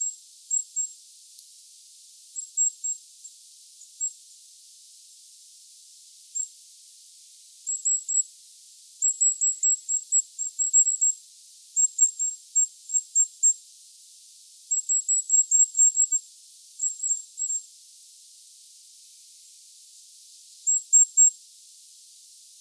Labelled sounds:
Common Firecrest (Regulus ignicapilla)
- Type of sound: call
- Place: Alto de los Montalvos (Carrascal de Barregas), Salamanca, Castilla y León, Spain
- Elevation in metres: 950
- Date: 2023-01-14 18:30
- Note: Archivo original: 220114_0055S12.wav. Edición de audio con Audacity: Normalización -3, paso de altos a 2000 Hz, reducción de ruido 9/6/3. Sonograma con Raven Lite. Micrófono Sennheiser MKE600: low cut 100 Hz. Con cortavientos Blimp de Røde. Grabadora Tascam DR-40X: low cut 120 Hz. Hábitat: Encinar orientado al oeste del alto. Condiciones atmosféricas: Clear sky, Temperature: 9 - 11°C, Wind: 11km/h, Wind Direction: W - SW, Cloud Cover: 0%, Humidity: 36 - 41%, Pressure: 931 - 932 hPa (RainCrow). Altitud 950 msnm